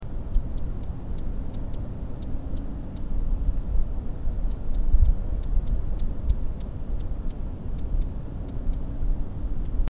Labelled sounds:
Eastern Subalpine Warbler (Curruca cantillans)
- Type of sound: alarm call
- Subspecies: cantillans
- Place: Rovereto, Provincia di Trento, Trentino-Alto Adige, Italy
- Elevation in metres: 750
- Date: 2019-06-24 08:40